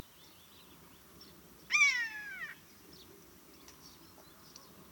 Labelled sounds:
Common Buzzard (Buteo buteo)
- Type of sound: call
- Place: Saint-Pierre, Jura, Bourgogne-Franche-Comté, France
- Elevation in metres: 850
- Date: 2021-04-23 07:00